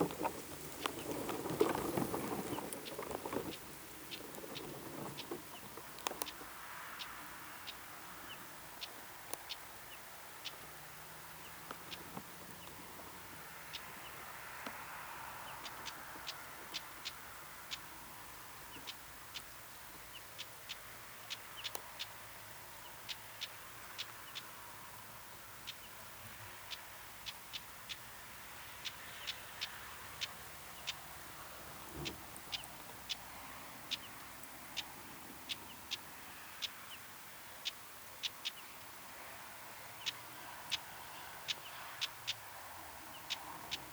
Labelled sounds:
Booted Warbler (Iduna caligata)